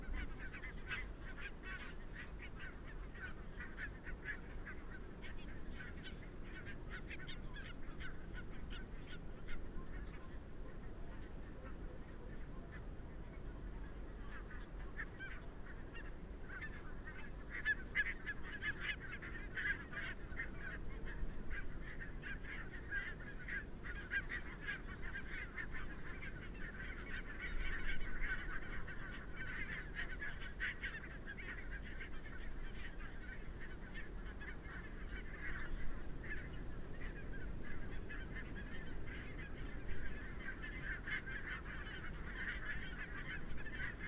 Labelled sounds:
Barnacle Goose (Branta leucopsis)
- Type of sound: call, flight call
- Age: adult
- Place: Ruthwell, Dumfries and Galloway, Scotland, United Kingdom
- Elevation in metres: 10
- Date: 2022-02-03 15:50